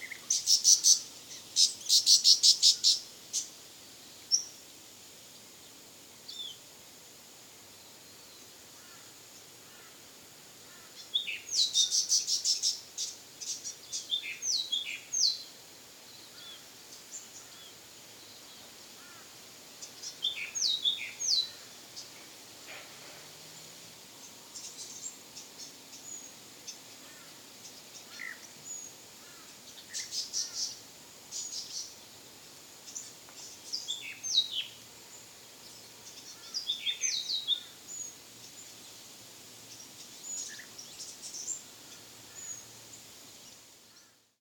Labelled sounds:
Brown Thornbill (Acanthiza pusilla)
- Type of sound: call